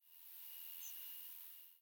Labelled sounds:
Spotted Flycatcher (Muscicapa striata)
- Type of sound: nocturnal flight call
- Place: Cassen, Landes, Nouvelle-Aquitaine, France
- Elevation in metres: 50
- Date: 2020-08-21 03:03
- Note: High pass filter (2000 Hz, 12 db), fade in, fade out, amplification +10 db